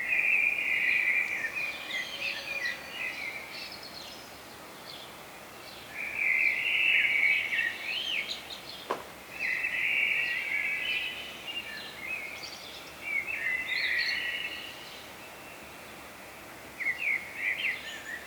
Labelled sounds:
Common Blackbird (Turdus merula)
- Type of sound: song